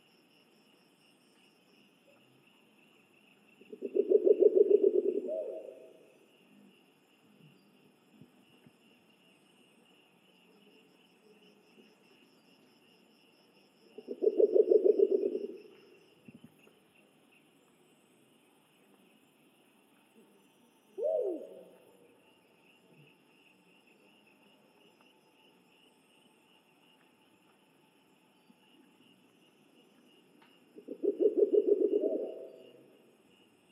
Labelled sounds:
Black-banded Owl (Strix huhula)